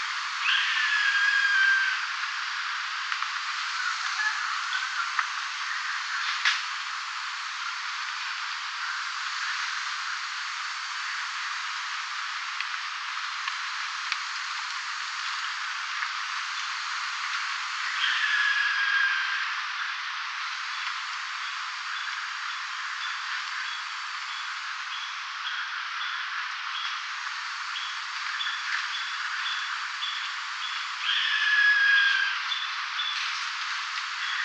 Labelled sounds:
Black Sparrowhawk (Accipiter melanoleucus)
- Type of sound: call